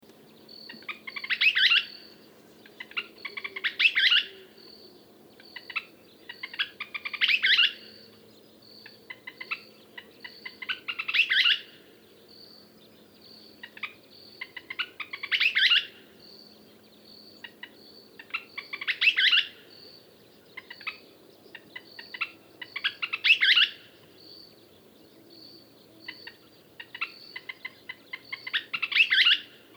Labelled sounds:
Western Kingbird (Tyrannus verticalis)
- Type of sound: song
- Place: Rancho Murieta, Sacramento County, California, United States
- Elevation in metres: 110
- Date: 2015-04-30 05:06